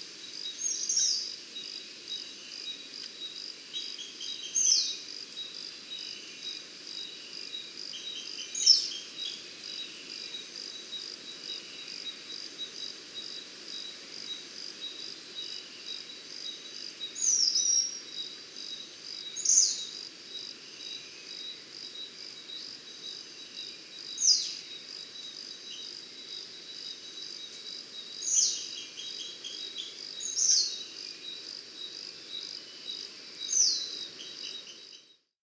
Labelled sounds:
White-ruffed Manakin (Corapipo altera)
- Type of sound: call
- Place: Las Heliconias Lodge, Alajuela, Costa Rica
- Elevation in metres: 800
- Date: 2010-03-25 14:10